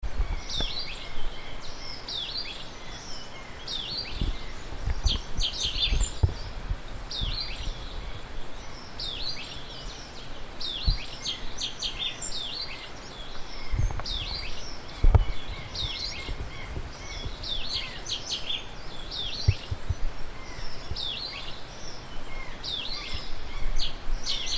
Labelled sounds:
Sulphur-bellied Flycatcher (Myiodynastes luteiventris)
- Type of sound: Dawn song
- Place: Texolo Falls, Xico, Veracruz, Mexico
- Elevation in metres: 900
- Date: 2012-05-20 6:00